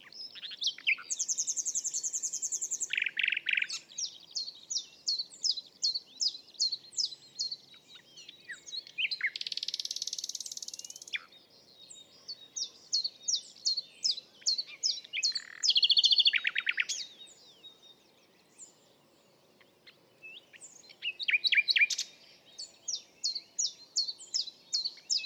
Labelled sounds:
Common Nightingale (Luscinia megarhynchos)
- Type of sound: song